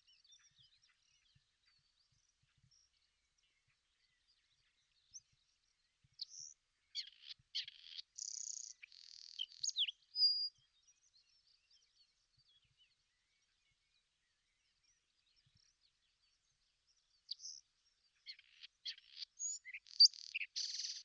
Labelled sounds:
Bluethroat (Luscinia svecica)
- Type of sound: song